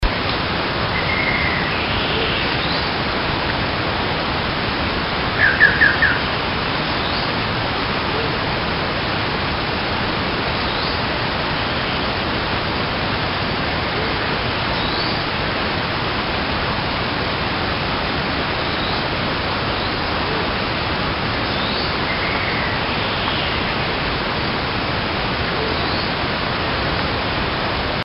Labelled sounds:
Rusty-winged Antwren (Herpsilochmus frater)
- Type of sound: song
- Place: Monumento Natural Cerro Maria Lionza, Yaracuy, Venezuela
- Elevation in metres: 400
- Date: 2018-11-26 09:26
- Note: Bosque siempreverde, epoca seca